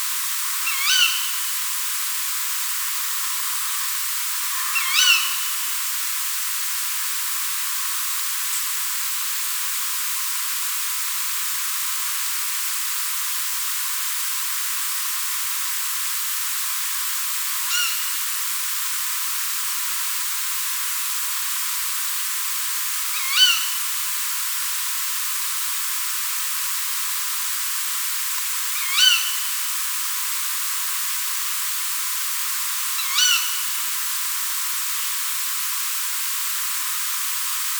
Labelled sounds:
Tawny Owl (Strix aluco)
- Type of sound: call